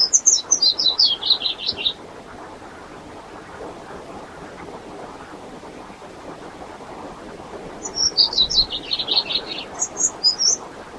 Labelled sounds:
Semicollared Flycatcher (Ficedula semitorquata)